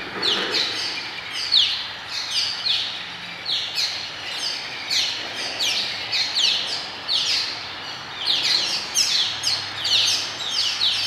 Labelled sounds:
Cave Swallow (Petrochelidon fulva)